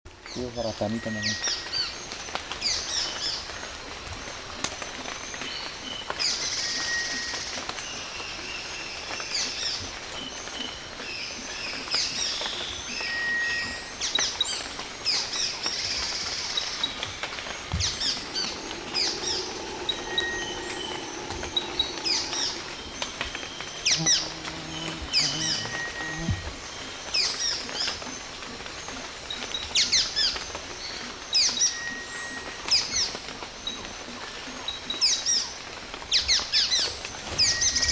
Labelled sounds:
White-flanked Antwren (Myrmotherula axillaris)